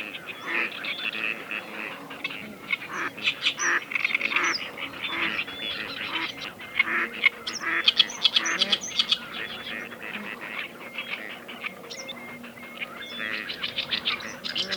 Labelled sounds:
Oriental Reed Warbler (Acrocephalus orientalis)
- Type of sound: song